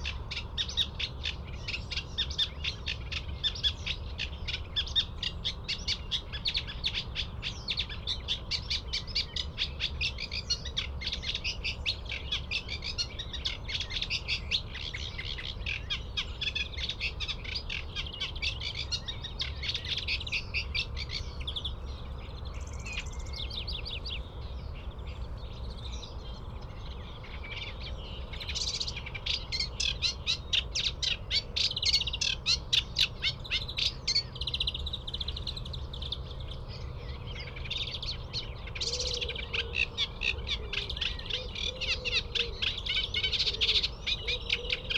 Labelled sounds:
Eurasian Reed Warbler (Acrocephalus scirpaceus)
- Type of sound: song